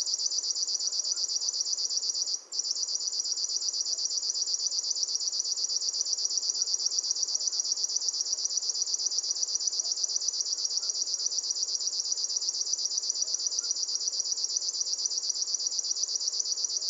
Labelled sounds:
River Warbler (Locustella fluviatilis)
- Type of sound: song